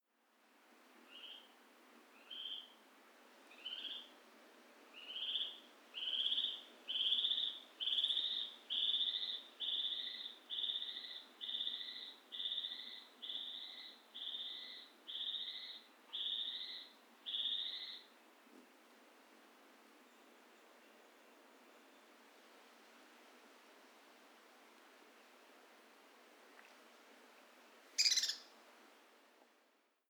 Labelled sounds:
Perija Tapaculo (Scytalopus perijanus)
- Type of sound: call, song
- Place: Cesar. Manaure, Serranía de Perijá, Páramo de Sabana Rubia, Colombia
- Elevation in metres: 3025
- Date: 2008-07-09 06:58
- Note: Click here for the open-access paper by Jorge Enrique Avendaño et al. (The Auk 132:450-466) describing Scytalopus perijanus - from Serranía de Perijá. AMC060